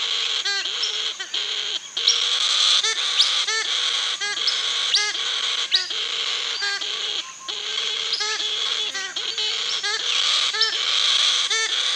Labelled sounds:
Galah (Eolophus roseicapilla)